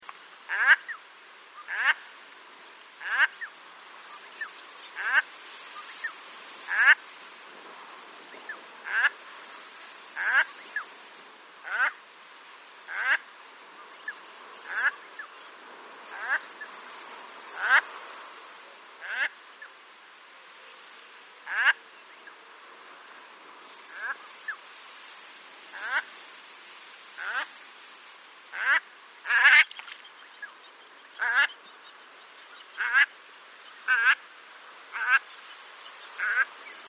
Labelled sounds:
Common Shelduck (Tadorna tadorna)
- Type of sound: alarm call, call
- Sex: female, male
- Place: Llacunes de Montral, Spain
- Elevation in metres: 240
- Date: 2014-06-07 18:17